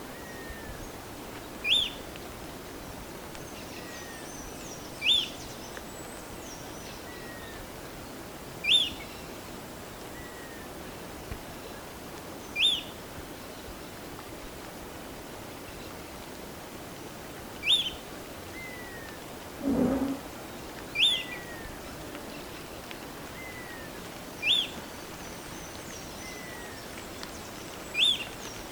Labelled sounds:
Short-crested Flycatcher (Myiarchus ferox)
- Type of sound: song